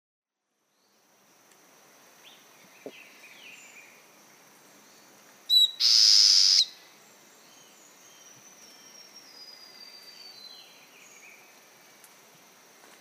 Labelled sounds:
Ochre-rumped Antbird (Drymophila ochropyga)
- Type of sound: song
- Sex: male
- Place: Fazenda montes claros, Sao Jose dos Campos, state of Sao Paulo, Brazil
- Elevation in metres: 700
- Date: 2013-05-05 08:00